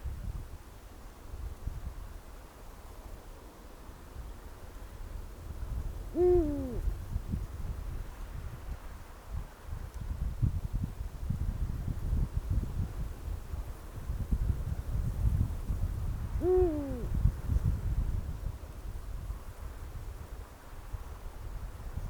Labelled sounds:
Eurasian Eagle-Owl (Bubo bubo)
- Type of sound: song